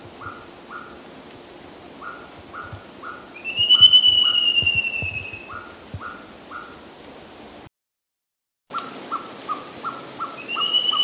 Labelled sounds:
Slaty-crowned Antpitta (Grallaricula nana)